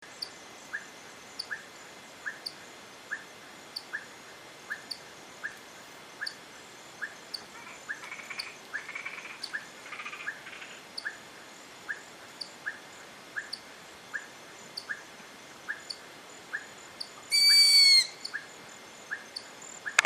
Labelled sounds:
Striped Owl (Asio clamator)
- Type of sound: call, song
- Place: Porto Estrela, Mato Grosso, Brazil
- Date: 2017-09-07 18:30
- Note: In Brazil Asio clamator (Piacentini et al. 2015) Song in (0:17)